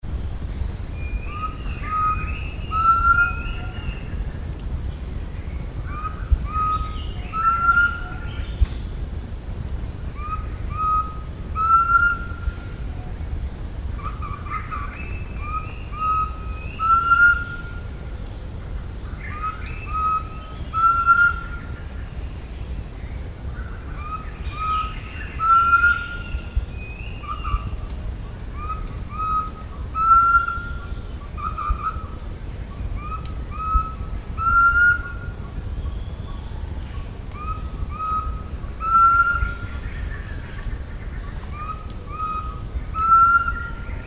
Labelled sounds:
Black Cuckoo (Cuculus clamosus)
- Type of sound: song
- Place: Kinjila, Angola
- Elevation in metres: 1100
- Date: 2019-10-07 09:30